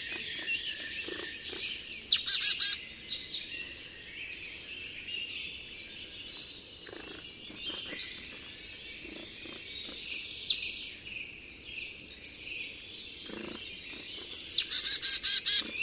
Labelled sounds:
Marsh Tit (Poecile palustris)
- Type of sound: song